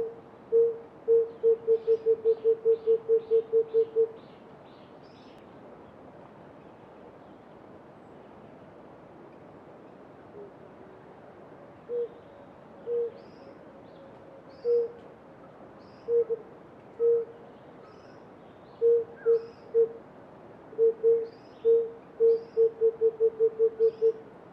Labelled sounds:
Tambourine Dove (Turtur tympanistria)
- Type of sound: call